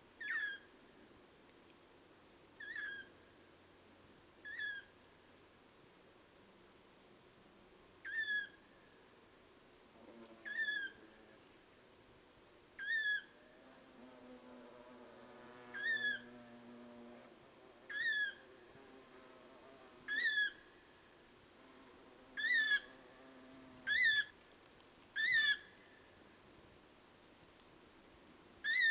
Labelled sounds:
Eurasian Pygmy Owl (Glaucidium passerinum)